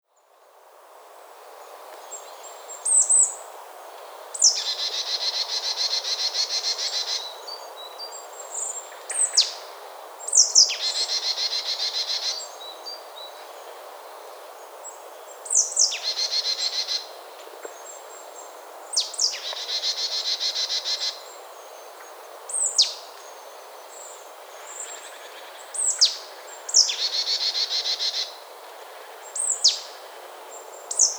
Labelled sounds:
Marsh Tit (Poecile palustris)
- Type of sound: alarm call
- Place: Naturpark Stromberg-Heuchelberg, Baden-Württemberg, Germany
- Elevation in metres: 400
- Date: 2015-01-18
- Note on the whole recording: Alarming in dense underbrush of mixed forest. Reason unknown. Sunset